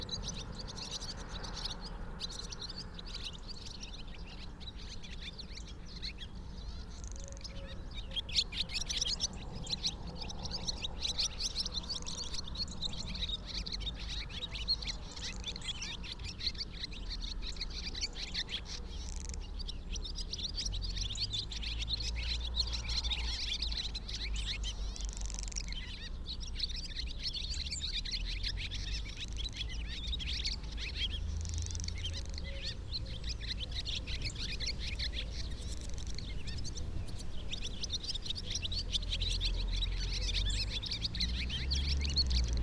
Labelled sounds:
Barn Swallow (Hirundo rustica)
- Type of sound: call
- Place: Ryedale District (near Helperthorpe), North Yorkshire, England, United Kingdom
- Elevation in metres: 80
- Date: 2016-08-31 07:13